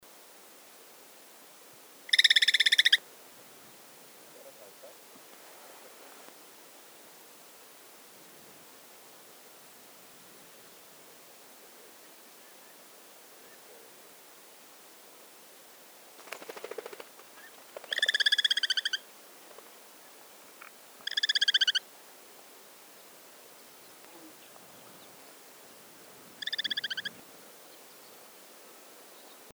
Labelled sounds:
Henderson's Ground Jay (Podoces hendersoni)
- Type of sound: song
- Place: Sevrei, Ömnögovi, Mongolia
- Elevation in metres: 1600
- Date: 2019-05-27 13:30